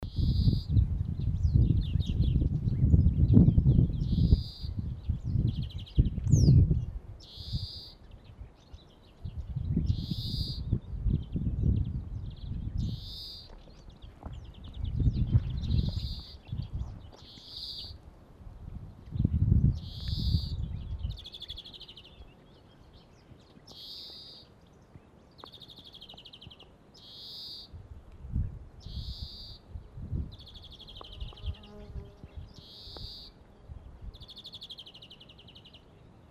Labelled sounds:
European Greenfinch (Chloris chloris)
- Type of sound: song
- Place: Mykolaivs'kyi district, Lviv Oblast, Ukraine
- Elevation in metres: 240
- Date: 2018-06-11 21:30